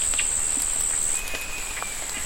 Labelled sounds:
Dusky-capped Flycatcher (Myiarchus tuberculifer)
- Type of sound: song
- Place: Santuario de fauna y flora los Colorados, San Juán Nepomuceno, Bolívar, Colombia
- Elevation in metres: 260
- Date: 2017-08-06 07:30
- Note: One individual singing in woodland near to dry forest. Recording distance was 10 meters